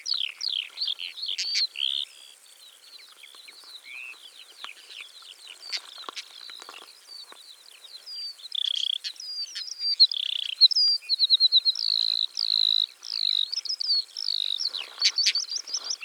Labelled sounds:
Pied Wheatear (Oenanthe pleschanka)
- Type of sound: call
- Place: Selenginsky District, Buryatiya Republits, Russian Federation
- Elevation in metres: 600
- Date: 2019-06-24 18:00